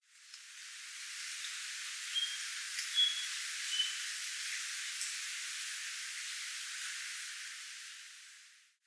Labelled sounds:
Grey Whistler (Pachycephala simplex)
- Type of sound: song
- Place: Cape Tribulation, Queensland, Australia
- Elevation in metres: 220
- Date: 2013-08-02 13:30
- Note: Recorded on the trail to Mt. Sorrow top. Habitat: tropical rainforest. Recording modified: noise removal, high pass filtering (< 2000 Hz), amplifying